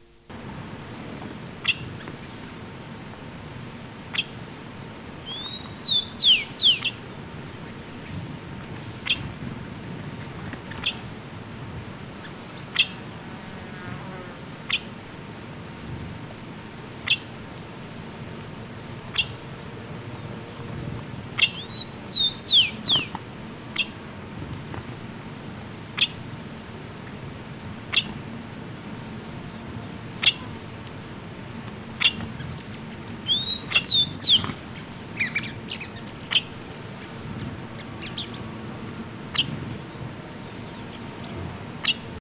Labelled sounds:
Red Tanager (Piranga flava)
- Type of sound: call